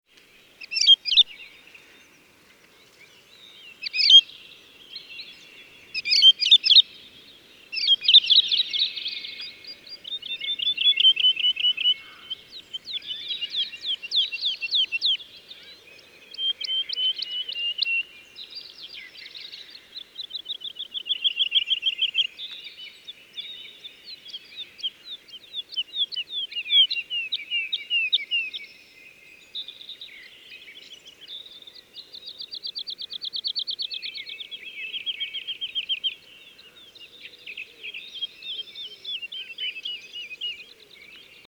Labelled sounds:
Woodlark (Lullula arborea)
- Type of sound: call, song
- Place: Häggetorps grustag, Tibro, Västergötland, Sweden
- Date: 2009-04-12